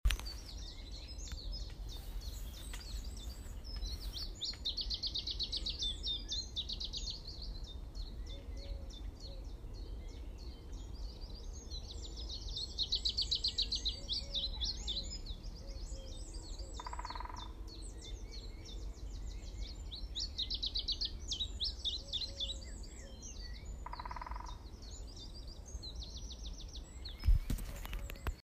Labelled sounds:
Iberian Chiffchaff (Phylloscopus ibericus)
- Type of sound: song
- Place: Elmbridge (near West Molesey), Surrey, England, United Kingdom
- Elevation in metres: 20
- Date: 2017-04-16 10:00
- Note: opinions welcomed on this bird